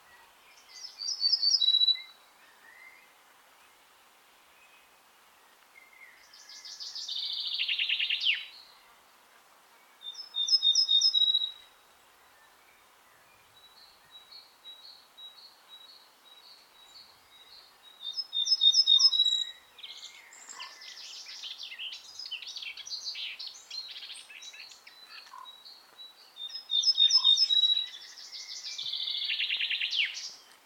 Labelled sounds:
Ortolan Bunting (Emberiza hortulana)
- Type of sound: song
- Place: Gmina Grodków (near Gnojna), powiat brzeski, opolskie, Poland
- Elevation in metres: 220
- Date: 2019-06-07 16:20
- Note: forest adge with open area